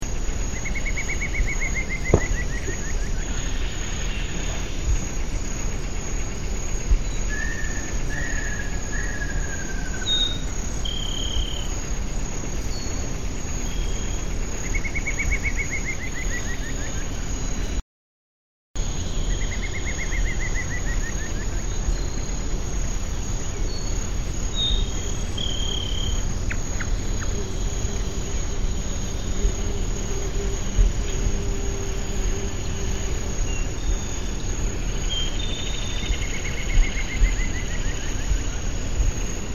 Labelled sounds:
Amazonian Barred Woodcreeper (Dendrocolaptes certhia)
- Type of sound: song
- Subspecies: concolor
- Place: Flor d'Oro, Noel Kempff Mercado NP, Santa Cruz, Bolivia
- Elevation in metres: 200
- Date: 1993-04-04 6:00
- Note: Certainty: 99%. Not seen.The 3rd and 4th songs were moved to the beginning, because their recording quality is a little better. At dawn. Recording made at forest edge